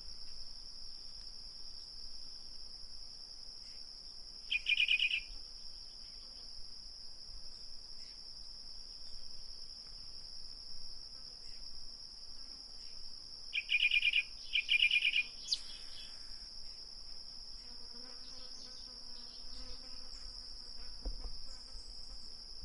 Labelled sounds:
Woodpecker Finch (Camarhynchus pallidus)
- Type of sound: song